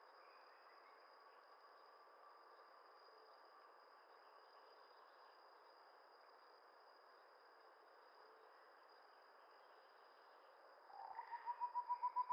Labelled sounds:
Short-tailed Antthrush (Chamaeza campanisona)
- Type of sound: song